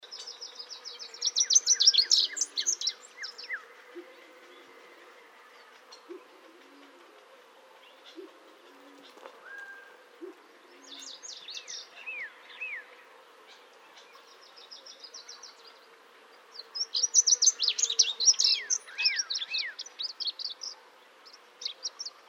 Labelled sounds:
Lazuli Bunting (Passerina amoena)
- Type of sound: song
- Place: Portal, Arizona, United States
- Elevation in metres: 1400
- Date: 2015-05-08 08:19
- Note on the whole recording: song from migrant, singing down inside mesquites